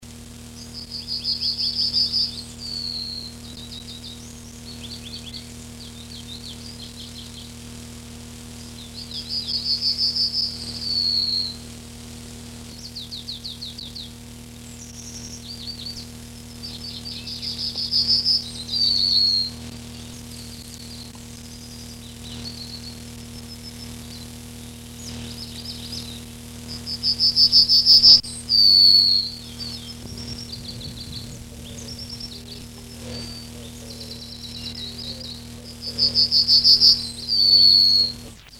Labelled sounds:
Pine Bunting (Emberiza leucocephalos)
- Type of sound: song
- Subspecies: leucocephalos
- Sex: male
- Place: Ekhirit-Bulagatsky District, Irkutskaya oblast', Russian Federation
- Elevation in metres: 550
- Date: 1993-06-14 13:00